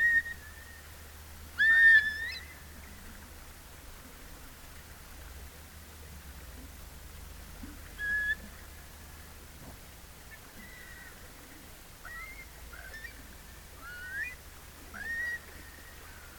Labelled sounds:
Eurasian Curlew (Numenius arquata)
- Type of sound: nocturnal flight call